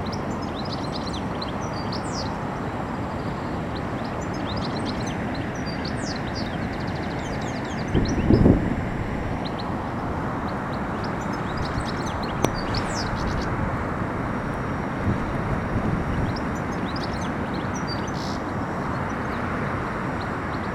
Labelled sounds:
European Goldfinch (Carduelis carduelis)
- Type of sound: song